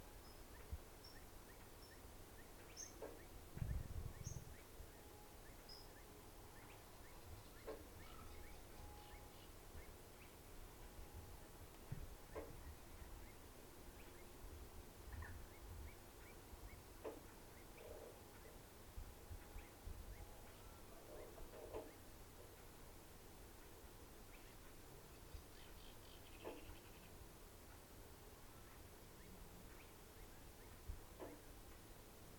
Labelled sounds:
Spotted Crake (Porzana porzana)
- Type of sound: song
- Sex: male
- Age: adult
- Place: Arrondissement d'Abbeville (near Port-le-Grand), Somme, Hauts-de-France, France
- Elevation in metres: 0
- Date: 2021-04-30 00:48